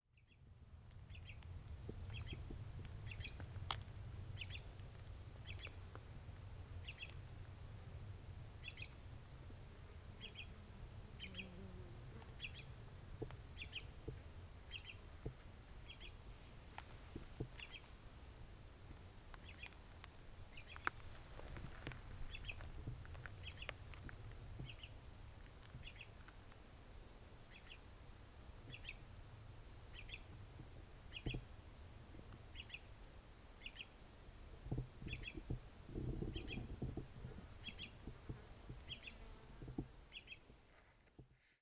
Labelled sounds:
Great Grey Shrike (Lanius excubitor)
- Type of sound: song
- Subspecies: aucheri
- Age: adult
- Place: Wadi near Masafi, Ras al Khaimah, United Arab Emirates
- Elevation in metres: 550
- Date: 2021-11-26 07:30
- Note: Song from isolated tree in wadi